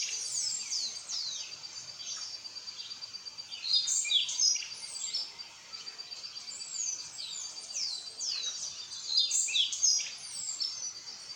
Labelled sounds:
Orange-billed Nightingale-Thrush (Catharus aurantiirostris)
- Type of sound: song